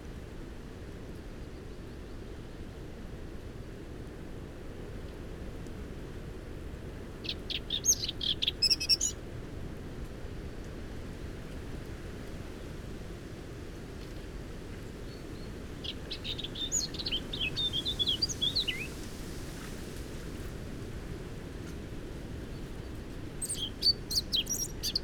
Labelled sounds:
Eurasian Blackcap (Sylvia atricapilla)
- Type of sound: song